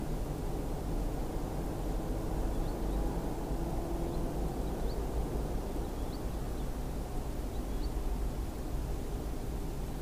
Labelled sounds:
Green Sandpiper (Tringa ochropus)
- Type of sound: call
- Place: Hobro, Mariagerfjord Municipality, North Denmark Region, Denmark
- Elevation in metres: 20
- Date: 2022-08-09 02:59